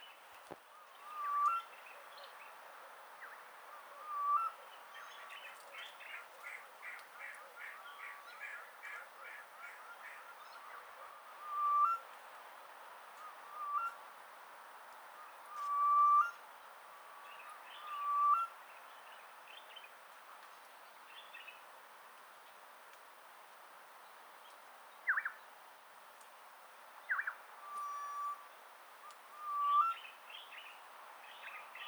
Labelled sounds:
Grey-headed Bushshrike (Malaconotus blanchoti)
- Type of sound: song